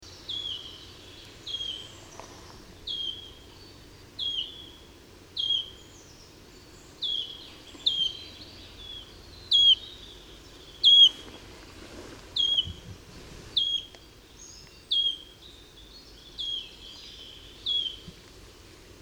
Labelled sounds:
Wood Warbler (Phylloscopus sibilatrix)
- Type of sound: call
- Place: Rotlia Stange, County of Hedmark, Norway
- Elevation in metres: 170
- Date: 2012-05-09